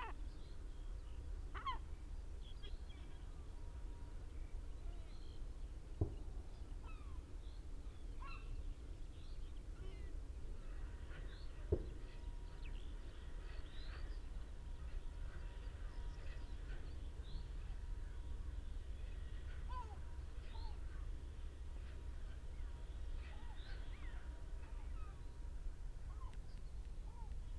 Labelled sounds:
European Herring Gull (Larus argentatus)